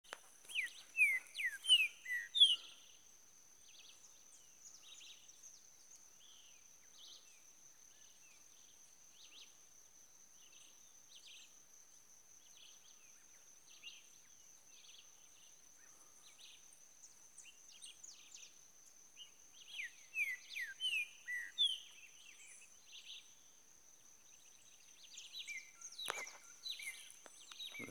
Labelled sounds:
Green-winged Saltator (Saltator similis)
- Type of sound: song
- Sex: male
- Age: adult
- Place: São Francisco do Sul, Santa Catarina, Brazil
- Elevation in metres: 0
- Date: 2017-11-14 11:30